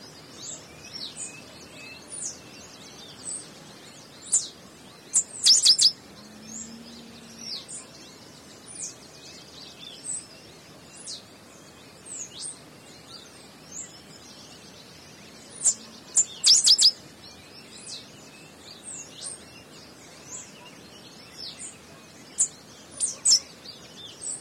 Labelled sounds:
Pale-headed Brushfinch (Atlapetes pallidiceps)
- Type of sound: subsong